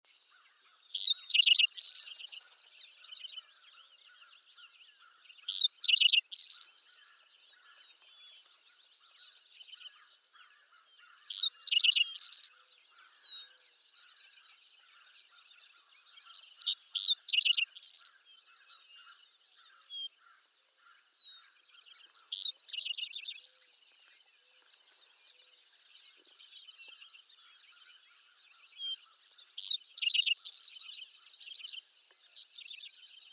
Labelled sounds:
Dickcissel (Spiza americana)
- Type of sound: song
- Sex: male
- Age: adult
- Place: Tallgrass Prairie Preserve, Pawhuska, Oklahoma, United States
- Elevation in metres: 300
- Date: 2023-05-08 06:20
- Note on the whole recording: yet another variation on song